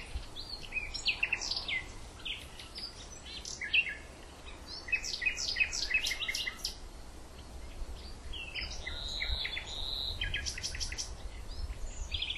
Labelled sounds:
Common Nightingale (Luscinia megarhynchos)
- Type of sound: song